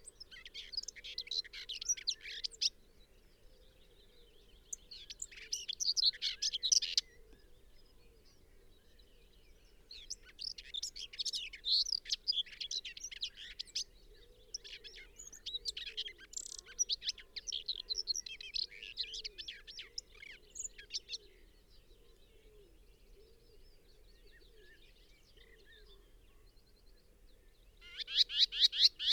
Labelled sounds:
Common Whitethroat (Curruca communis)